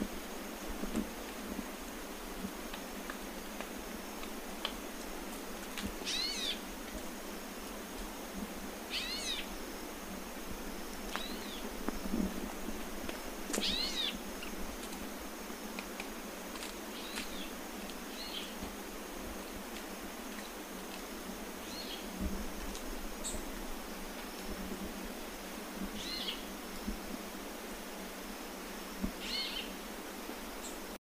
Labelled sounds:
Golden-winged Cacique (Cacicus chrysopterus)
- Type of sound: call, song
- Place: São Miguel Arcanjo, São Paulo, Brazil
- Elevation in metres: 800
- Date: 2011-06-21 07:00
- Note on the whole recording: FNJV 30173